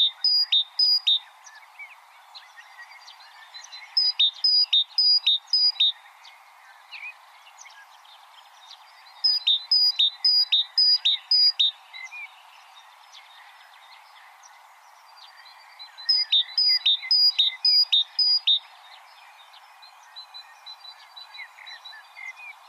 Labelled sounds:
Great Tit (Parus major)
- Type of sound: song